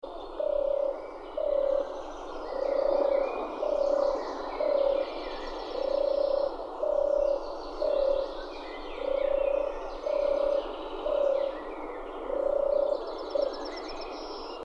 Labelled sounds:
European Turtle Dove (Streptopelia turtur)
- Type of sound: song
- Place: Chlebowo, Wielkopolskie Voivodeship, Poland
- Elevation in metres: 70
- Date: 2013-05-02 06:30